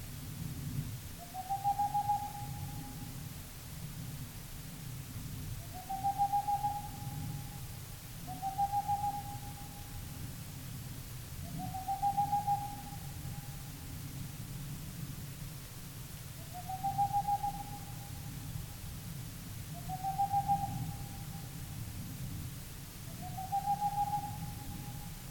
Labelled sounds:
Boreal Owl (Aegolius funereus)
- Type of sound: song